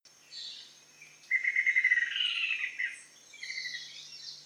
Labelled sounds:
Rusty-winged Antwren (Herpsilochmus frater)
- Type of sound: song
- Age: adult
- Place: Sinop, Cascalheiras - Mato Grosso, Brazil
- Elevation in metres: 340
- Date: 2022-09-18 9:52
- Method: in the hand